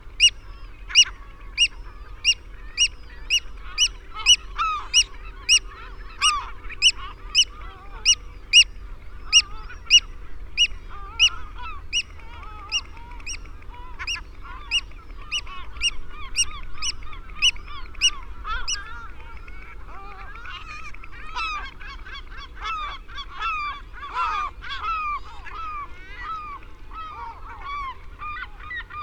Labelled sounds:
Eurasian Oystercatcher (Haematopus ostralegus)